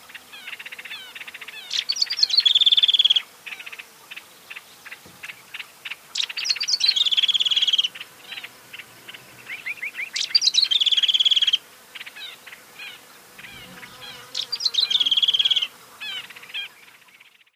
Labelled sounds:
Streaked Scrub Warbler (Scotocerca inquieta)